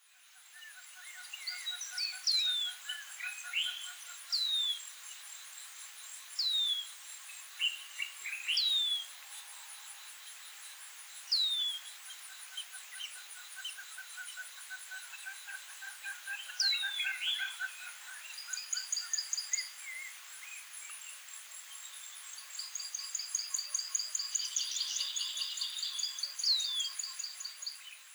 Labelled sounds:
Lavender Waxbill (Glaucestrilda caerulescens)
- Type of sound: call
- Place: Forêt de Sangako, Toubacouta, Senegal
- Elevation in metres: 20
- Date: 2017-06-19 07:30